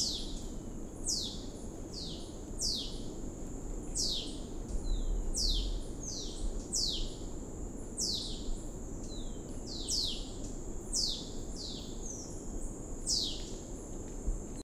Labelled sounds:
Fulvous Shrike-Tanager (Lanio fulvus)
- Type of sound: song